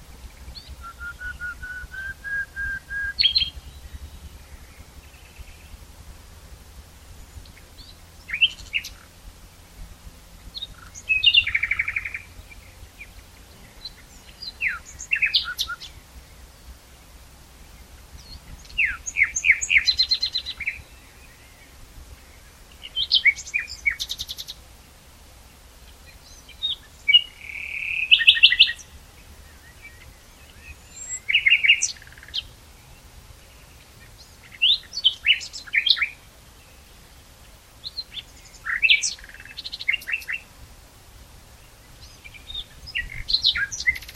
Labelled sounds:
Common Nightingale (Luscinia megarhynchos)
- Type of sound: song